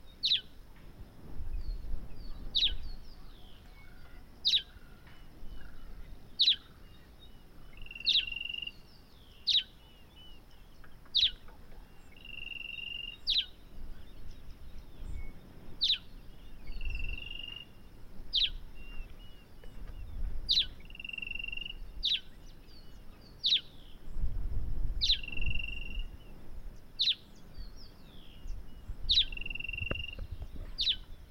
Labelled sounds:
Kenya Sparrow (Passer rufocinctus)
- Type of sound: song
- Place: Satao Elerai, Kajiado County, Kenya
- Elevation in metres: 1500
- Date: 2017-12-24 18:00